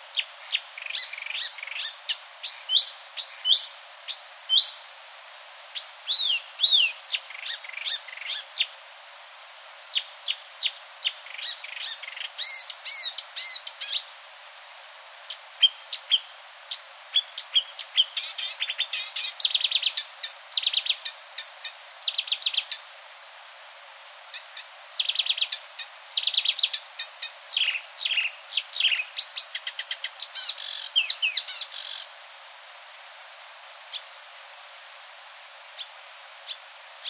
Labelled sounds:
Marsh Warbler (Acrocephalus palustris)